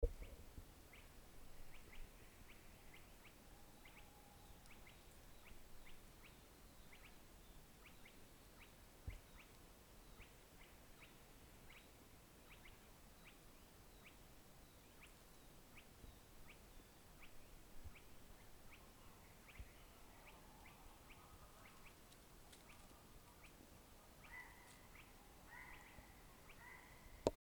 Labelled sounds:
Spotted Crake (Porzana porzana)
- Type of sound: song
- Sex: male
- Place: Uppsala, Uppsala län, Sweden
- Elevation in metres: 10
- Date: 2020-05-29 22:30